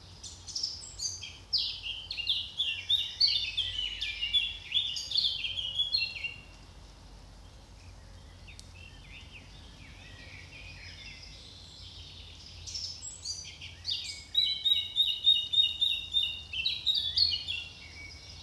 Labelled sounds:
Eurasian Blackcap (Sylvia atricapilla)